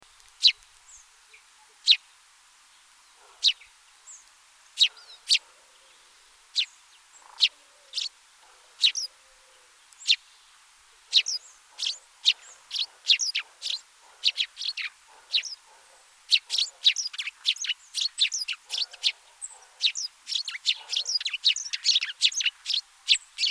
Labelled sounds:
House Sparrow (Passer domesticus)
- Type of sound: song
- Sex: male
- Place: Puszcza Białowieska, Hajnówka County, Podlaskie Voivodeship, Poland
- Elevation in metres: 160
- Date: 2010-02-21 10:00
- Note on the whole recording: Developing song to the female